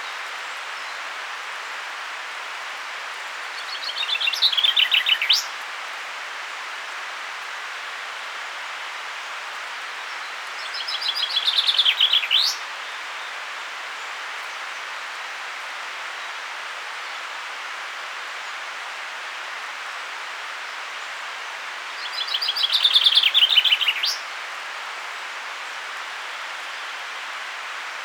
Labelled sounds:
Common Chaffinch (Fringilla coelebs)
- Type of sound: song